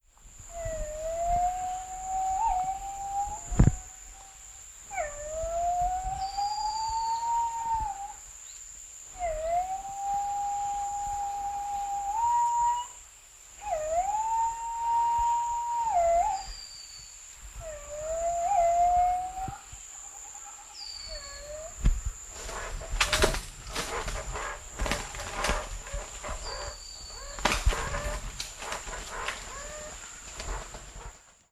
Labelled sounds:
Taiwan Green Pigeon (Treron formosae)
- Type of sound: call, song
- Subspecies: permagnus
- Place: Kinsakubaru, Amami-Oshima, Kagoshima Prefecture, Japan
- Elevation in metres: 320
- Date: 2014-08-30 08:00